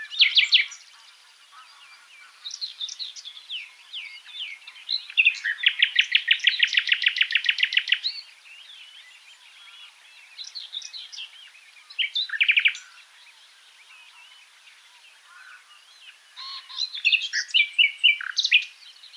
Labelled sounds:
Common Nightingale (Luscinia megarhynchos)
- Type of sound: song